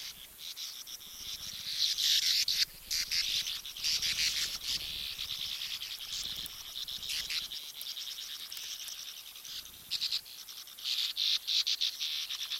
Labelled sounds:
Sand Martin (Riparia riparia)